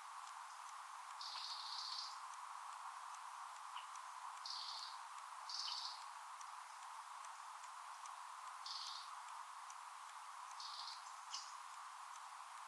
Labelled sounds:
Red-breasted Flycatcher (Ficedula parva)
- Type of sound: call